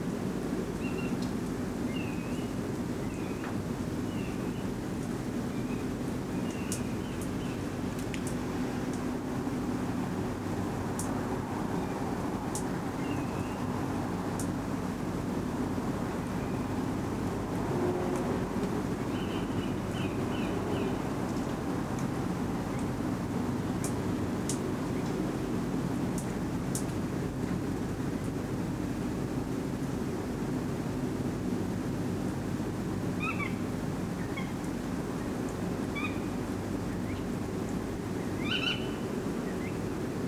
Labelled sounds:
Bar-tailed Godwit (Limosa lapponica)
- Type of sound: nocturnal flight call
- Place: Dunkerque, Nord, Hauts-de-France, France
- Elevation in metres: 10
- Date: 2020-09-15 22:49